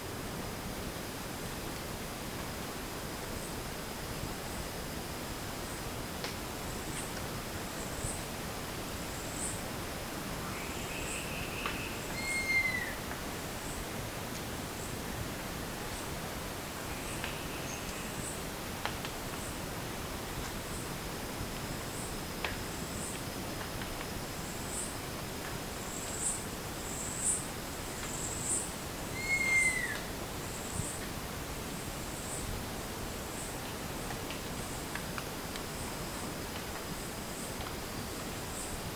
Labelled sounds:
Scaled Fruiteater (Ampelioides tschudii)
- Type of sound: song